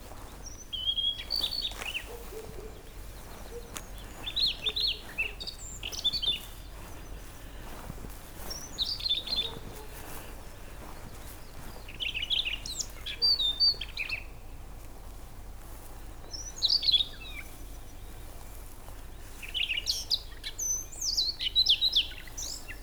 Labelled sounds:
Siberian Rubythroat (Calliope calliope)
- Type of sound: song